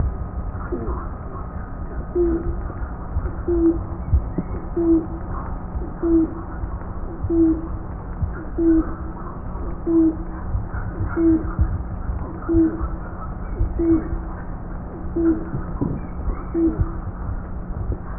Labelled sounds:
Malayan Night Heron (Gorsachius melanolophus)
- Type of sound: song
- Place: Hong Kong, Islands District, New Territories, China
- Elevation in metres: 60
- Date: 2017-04-25 18:54
- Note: Ampli +15db, LoPass<1500 Hz